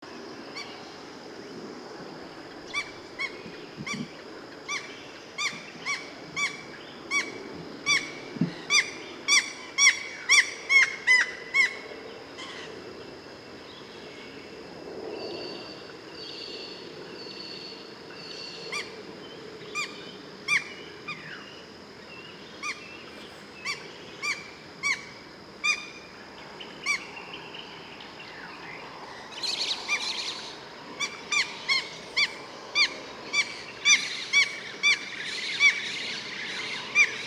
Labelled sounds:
Noisy Friarbird (Philemon corniculatus)
- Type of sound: song
- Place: Mary Farms, Queensland, Australia
- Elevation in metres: 360
- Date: 2011-11-05 06:30